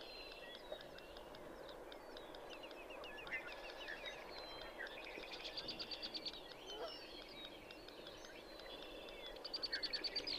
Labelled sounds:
Yellow Rail (Coturnicops noveboracensis)
- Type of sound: song